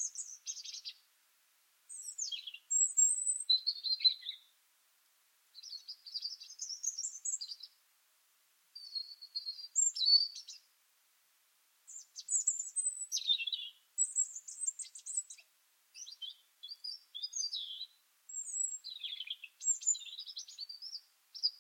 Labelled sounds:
European Robin (Erithacus rubecula)
- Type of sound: song